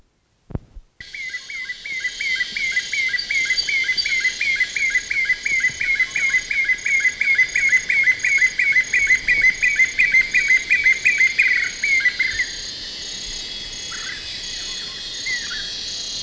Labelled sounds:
Black-fronted Nunbird (Monasa nigrifrons)
- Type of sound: song
- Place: Noel Kempff Mercado National Park, Los Fierros, Bolivia
- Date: 2002-11-04 05:18
- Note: Certainty: 99%. Perch height 16 m. Distance to mike: 50 m. single song by single adult. Habitat: Evergreen lowland forest, Terra firme forest. Ref: NKM04A176